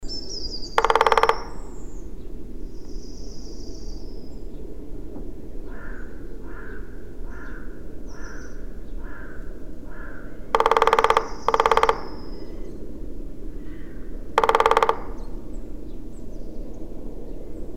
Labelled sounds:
Lesser Spotted Woodpecker (Dryobates minor)
- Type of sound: drumming
- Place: Lappeenranta, Lappeenranta, South Karelia, Finland
- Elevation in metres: 60
- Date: 2018-03-30 08:00
- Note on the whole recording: Two birds drumming. Closer one is male and another seen not well enough for sexing. Note that closer bird change drumming place and how it affects to tone!